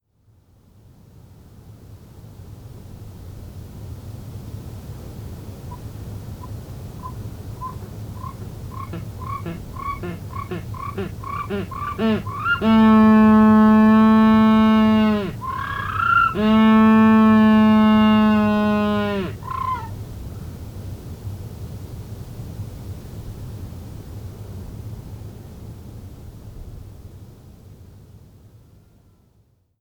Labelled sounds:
Humboldt Penguin (Spheniscus humboldti)
- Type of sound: call
- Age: adult
- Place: Isla Chungungo, Chile
- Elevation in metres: 30
- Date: 2020-01-07 07:30
- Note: I heard these calls during the island's expedition. This is a post ID